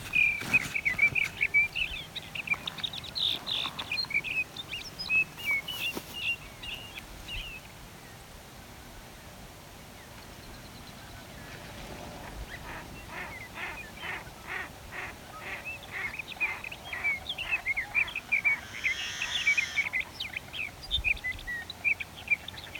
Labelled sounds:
Sage Thrasher (Oreoscoptes montanus)
- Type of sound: song
- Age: adult
- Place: Arapaho NWR Auto Tour, Jackson Cty, Colorado, United States
- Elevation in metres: 2500
- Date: 2020-05-04 8:57
- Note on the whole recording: natural vocalization from sage brush